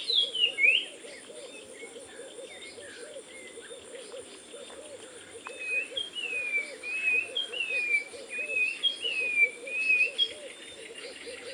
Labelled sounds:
Oriole Warbler (Hypergerus atriceps)